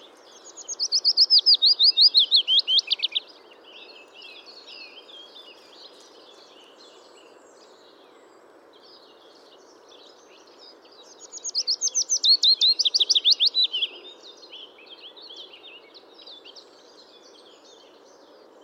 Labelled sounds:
Willow Warbler (Phylloscopus trochilus)
- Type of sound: song